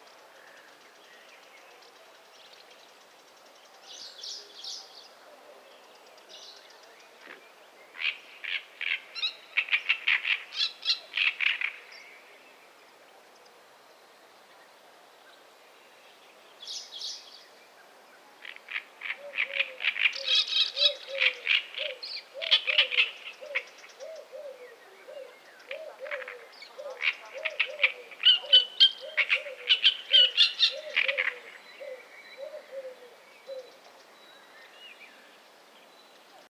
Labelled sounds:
Great Reed Warbler (Acrocephalus arundinaceus)
- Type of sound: song